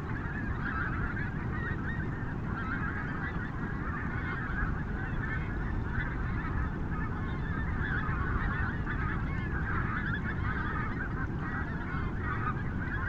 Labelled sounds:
Pink-footed Goose (Anser brachyrhynchus)